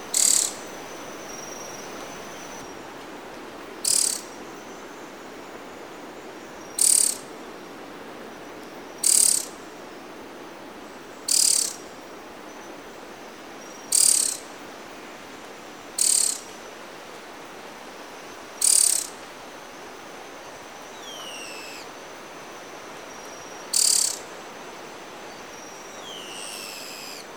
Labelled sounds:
Spotted Antbird (Hylophylax naevioides)
- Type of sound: alarm call